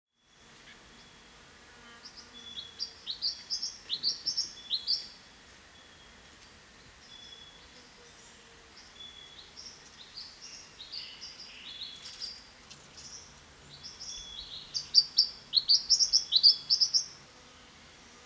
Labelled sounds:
Brown Gerygone (Gerygone mouki)
- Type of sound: song
- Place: Mount Royal National Park, New South Wales, Australia
- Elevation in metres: 850
- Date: 2019-07-27 08:30